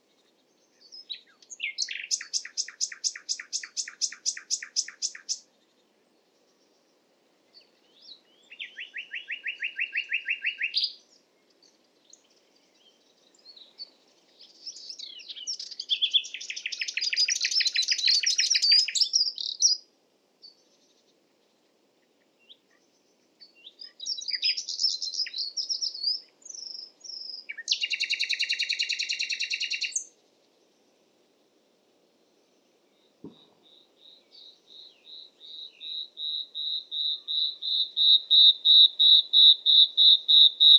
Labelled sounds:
Common Nightingale (Luscinia megarhynchos)
- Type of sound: song